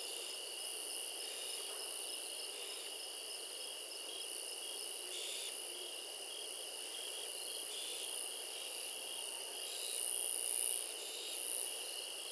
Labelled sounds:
American Barn Owl (Tyto furcata)